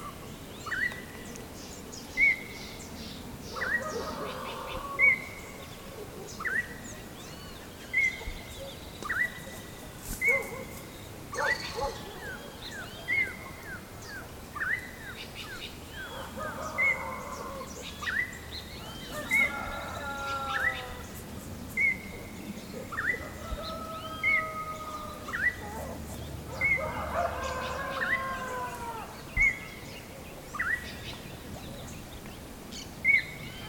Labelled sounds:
Rosy Thrush-tanager (Rhodinocichla rosea)
- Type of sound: song